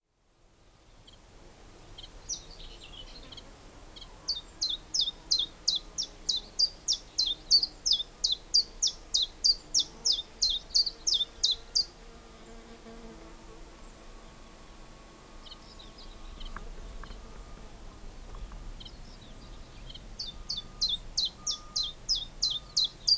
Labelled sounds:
Common Chiffchaff (Phylloscopus collybita)
- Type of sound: song
- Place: Clenchwarton Marsh, Terrington, Norfolk, United Kingdom
- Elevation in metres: 0
- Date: 2019-07-03 08:30